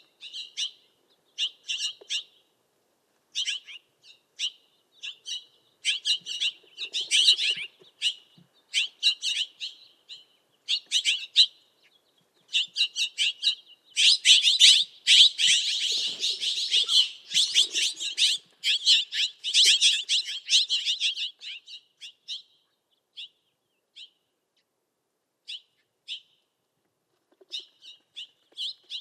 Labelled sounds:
Mexican Jay (Aphelocoma wollweberi)
- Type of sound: call